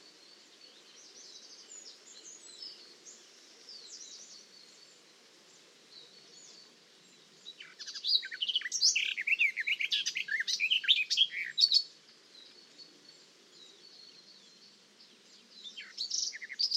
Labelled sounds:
Garden Warbler (Sylvia borin)